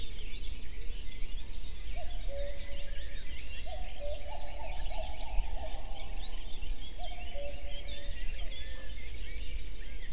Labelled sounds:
Common Cuckoo (Cuculus canorus)
- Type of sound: song
- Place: Bishops Wood, near Chipnall, Shropshire/Staffordshire, England, United Kingdom
- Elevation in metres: 140
- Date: 2020-05-29 04:30